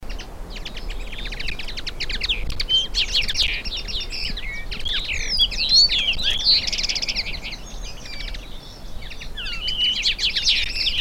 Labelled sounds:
Common Linnet (Linaria cannabina)
- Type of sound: call, song
- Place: Fynshoved, Denmark
- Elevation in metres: 5
- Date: 2021-05-10 05:49